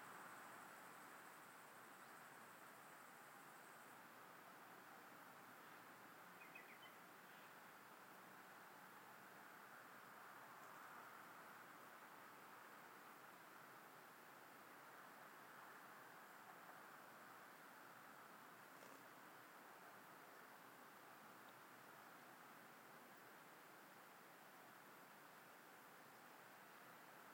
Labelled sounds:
Yellowhammer (Emberiza citrinella)